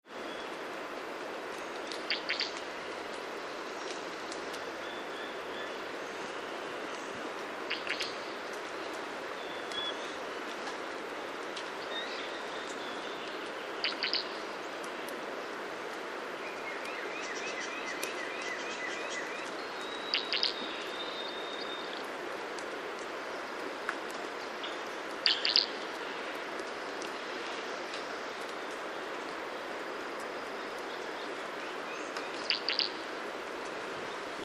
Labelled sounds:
Splendid Astrapia (Astrapia splendidissima)
- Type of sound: song
- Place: Yabohema, Baliem Valley, Snow Mountains, Papua, Indonesia
- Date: 2009-07-18